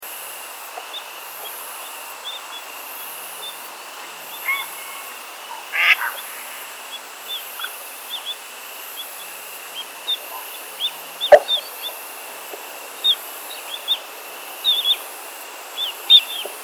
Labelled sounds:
Little Ringed Plover (Charadrius dubius)
- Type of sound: call, flight call
- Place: Momas, Pyrénées-Atlantiques, Nouvelle-Aquitaine, France
- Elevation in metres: 150
- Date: 2020-08-24 21:29